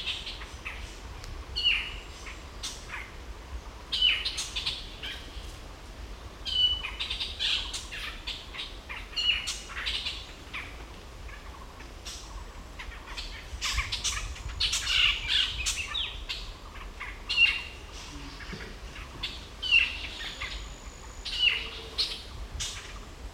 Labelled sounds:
Ochraceous Bulbul (Alophoixus ochraceus)
- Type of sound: call